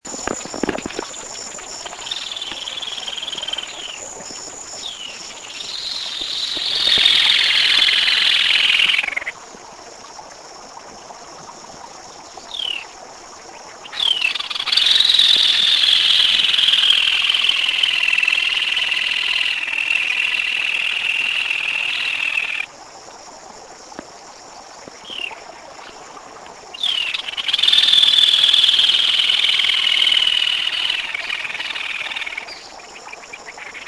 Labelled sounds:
Rufous-sided Crake (Laterallus melanophaius)
- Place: Rio Madre de Dios, Atalaya Area, Peru
- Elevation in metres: 500
- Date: 2011-06-12 8:00